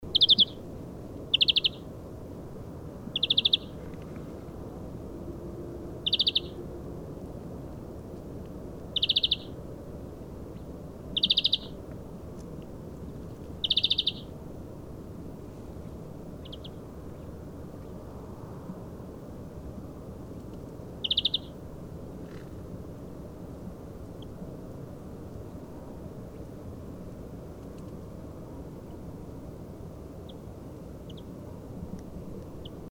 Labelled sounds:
European Greenfinch (Chloris chloris)
- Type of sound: call, flight call
- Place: Timoneda d'Alfés, Lleida, Catalonia, Spain
- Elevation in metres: 190
- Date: 2013-12-07 10:51